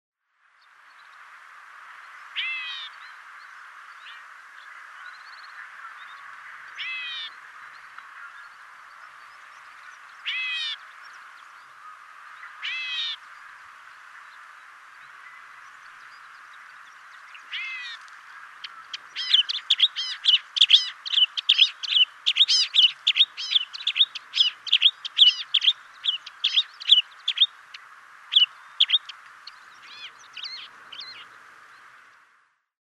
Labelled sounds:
Cape Longclaw (Macronyx capensis)
- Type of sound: call, song
- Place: Chelmsford Nature Reserve, Kwazulu-Natal, South Africa
- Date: 2014-10-26 08:00